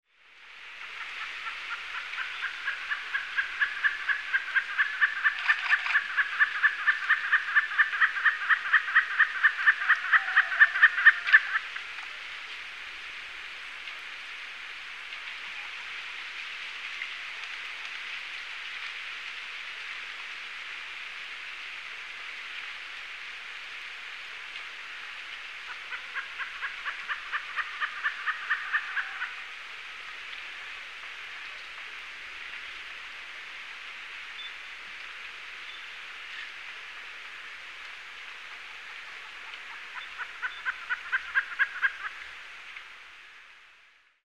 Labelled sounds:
Grey-headed Kite (Leptodon cayanensis)
- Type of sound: song
- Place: Santa Rita, Teresópolis, RJ, Brazil
- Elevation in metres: 850
- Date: 2020-08-30 12:02